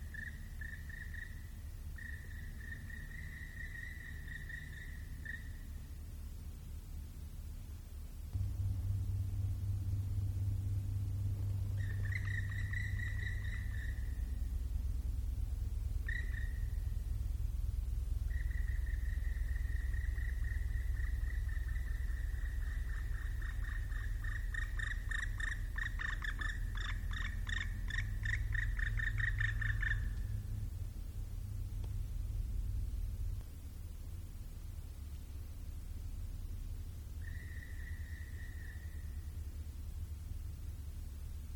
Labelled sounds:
Black Woodpecker (Dryocopus martius)